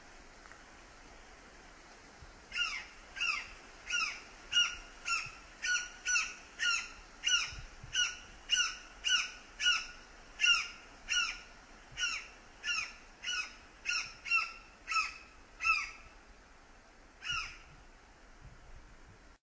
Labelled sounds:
Azure Jay (Cyanocorax caeruleus)
- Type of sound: call